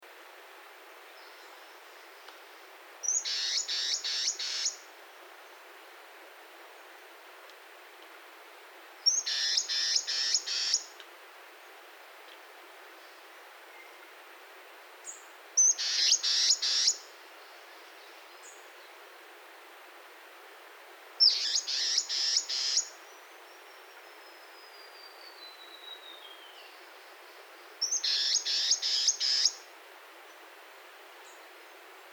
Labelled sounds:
Rufous-tailed Antbird (Drymophila genei)
- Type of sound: song
- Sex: male
- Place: Parque Nacional do Itatiaia, Brazil
- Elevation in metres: 2100
- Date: 2016-08-10 11:00
- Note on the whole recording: Estrada das Agulhas Negras